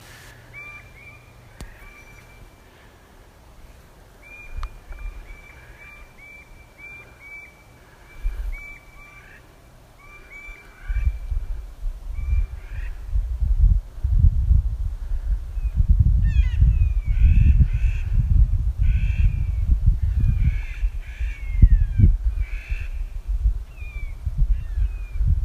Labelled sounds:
Clark's Nutcracker (Nucifraga columbiana)
- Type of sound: call
- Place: Esmeralda Basin, Kittitas County, Washington, United States
- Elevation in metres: 1400
- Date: 2015-10-02 11:00
- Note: Unusual jay-like calls interspersed with more recognizable calls. Group calling and interacting together